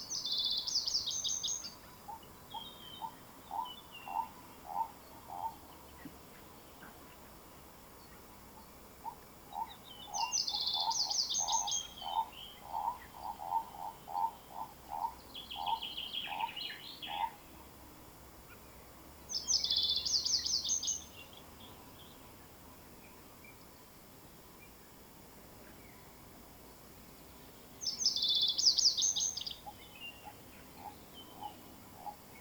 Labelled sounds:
Common Reed Bunting (Emberiza schoeniclus)
- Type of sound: song